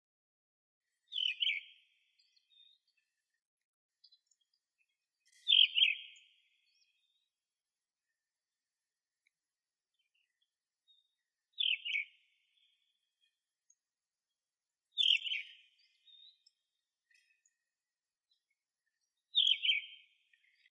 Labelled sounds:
Blackstart (Oenanthe melanura)
- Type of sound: song
- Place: Dead Sea Region, Be'er Sheva, South District, Israel
- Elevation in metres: -360
- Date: 2016-04-06 18:00